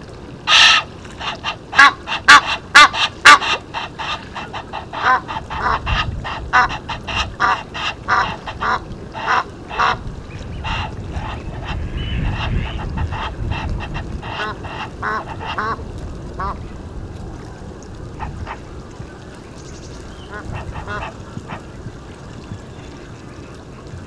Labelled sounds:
Egyptian Goose (Alopochen aegyptiaca)
- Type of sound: call